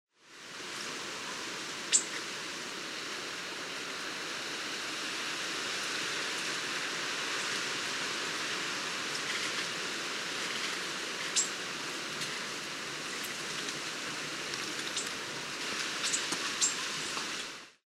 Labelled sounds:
Sri Lanka Bush Warbler (Elaphrornis palliseri)
- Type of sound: call
- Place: Horton Plains, Sri Lanka
- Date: 2016-03-24 6:30